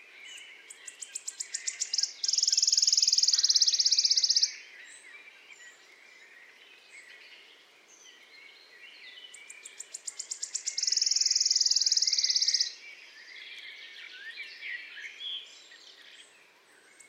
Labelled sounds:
Wood Warbler (Phylloscopus sibilatrix)
- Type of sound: song